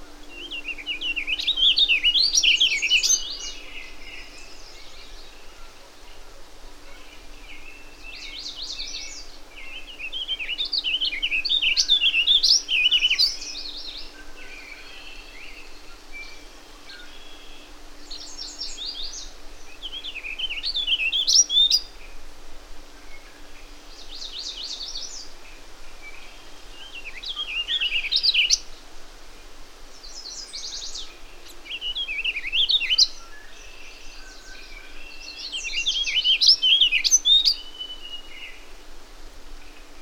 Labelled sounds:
Warbling Vireo (Vireo gilvus)
- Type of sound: song